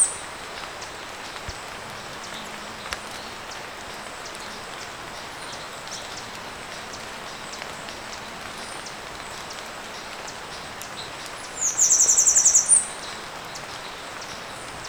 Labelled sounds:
Temminck's Seedeater (Sporophila falcirostris)
- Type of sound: song